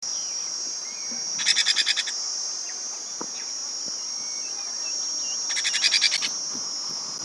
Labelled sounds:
Cardinal Woodpecker (Dendropicos fuscescens)
- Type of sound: call
- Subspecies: fuscescens
- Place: Mokala National Park, South Africa
- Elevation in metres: 1300
- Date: 2013-01-22 15:30